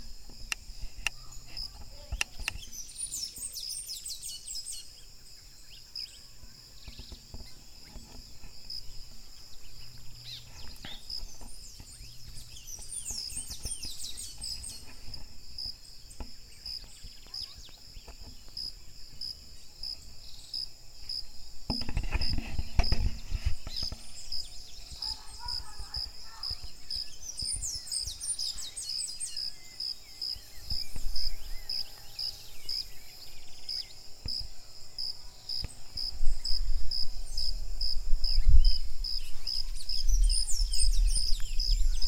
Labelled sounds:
Blue-grey Tanager (Thraupis episcopus)
- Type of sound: call